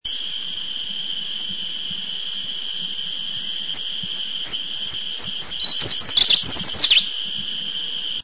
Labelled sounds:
Slaty-bellied Tesia (Tesia olivea)
- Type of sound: song
- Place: Doi Inthanon, Thailand